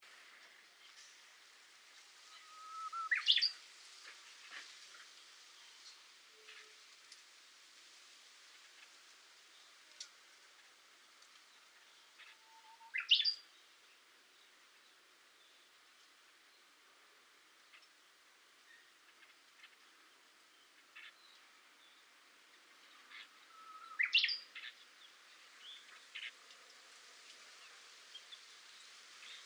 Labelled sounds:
Manchurian Bush Warbler (Horornis canturians)
- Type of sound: song
- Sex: male
- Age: adult
- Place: Hengsha Island, Shanghai, Chongming, China
- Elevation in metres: 0
- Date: 2018-04-03 8:00